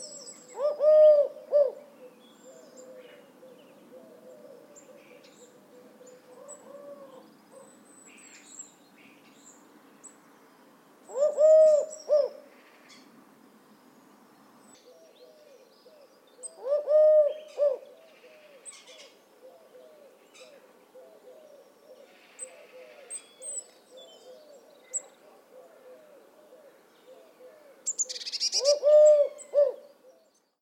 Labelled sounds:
Eurasian Collared Dove (Streptopelia decaocto)
- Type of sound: call